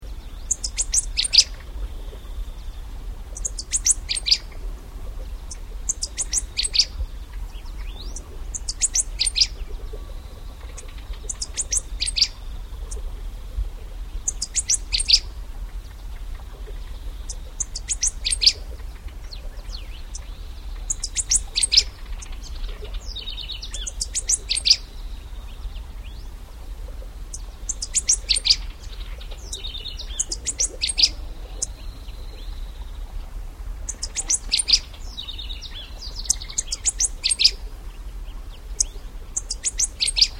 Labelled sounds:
Pampa Finch (Embernagra platensis)
- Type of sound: Song
- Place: Honduras, Tariquia, Tarija, Bolivia
- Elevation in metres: 2450
- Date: 1992-10-01 5:45